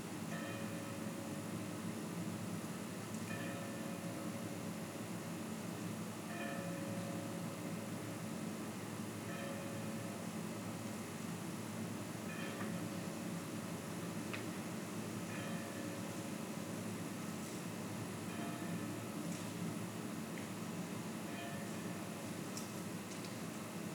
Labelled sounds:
Eurasian Eagle-Owl (Bubo bubo)
- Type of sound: song